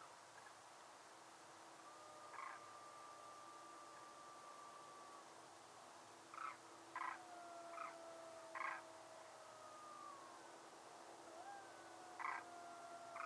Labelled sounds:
Demoiselle Crane (Grus virgo)
- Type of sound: nocturnal flight call